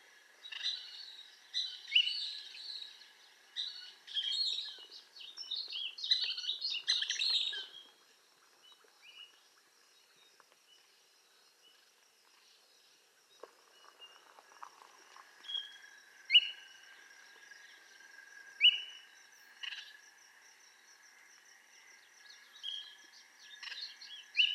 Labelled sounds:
Streak-backed Oriole (Icterus pustulatus)
- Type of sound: dawn song